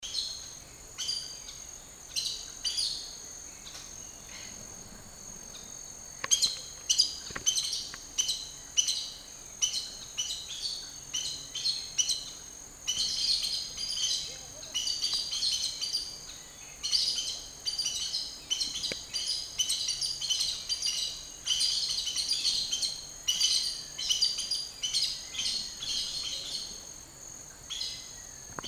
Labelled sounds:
Collared Aracari (Pteroglossus torquatus)
- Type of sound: call
- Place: Lancetilla Botanical Gardens (Tela), Honduras
- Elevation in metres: 30
- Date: 2016-02-04 15:30